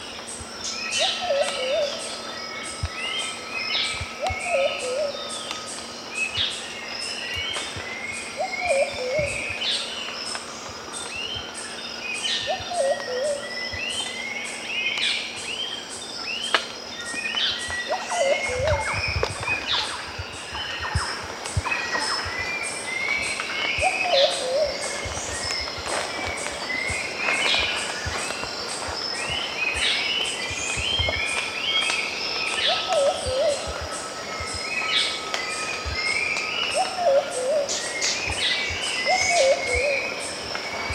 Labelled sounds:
Plumbeous Pigeon (Patagioenas plumbea)
- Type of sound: song
- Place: Rio Cristalino Jungle Lodge, Mato Grosso, Brazil
- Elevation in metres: 200
- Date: 2005-07-23 07:00
- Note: ID certainty 100%. (Archiv. tape 373 side B track 6 seq. A)